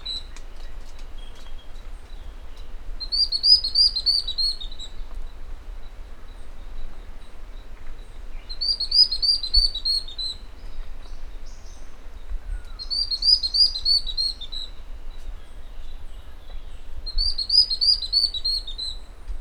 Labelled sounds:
White-bibbed Antbird (Myrmoderus loricatus)
- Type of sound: song